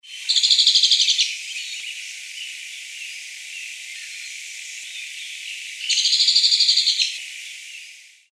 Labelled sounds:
Greenish Tyrannulet (Phyllomyias virescens)
- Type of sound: song
- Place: La Vencedora, Caaguazu, Paraguay
- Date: 2002-08-31